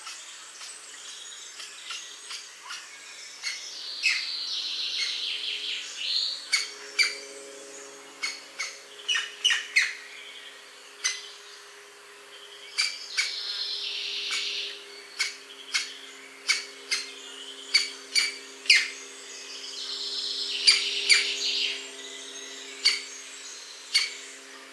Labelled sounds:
European Green Woodpecker (Picus viridis)
- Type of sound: begging call